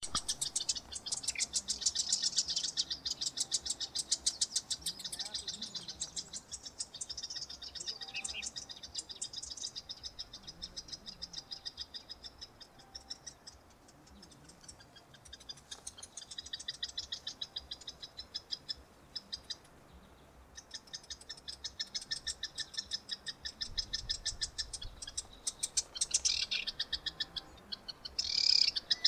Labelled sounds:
Buff-bellied Warbler (Phyllolais pulchella)
- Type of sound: song
- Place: Lake Elementaita, Kenya
- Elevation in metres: 1800
- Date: 2015-06-26 13:00